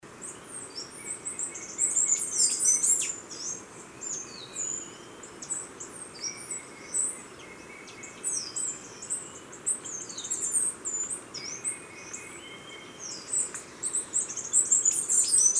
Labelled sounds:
Black-capped Hemispingus (Kleinothraupis atropileus)
- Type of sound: dawn song
- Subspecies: atropileus
- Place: Azuay: Arenales, right bank of Río Paute, Ecuador
- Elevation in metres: 2300
- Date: 1993-02-14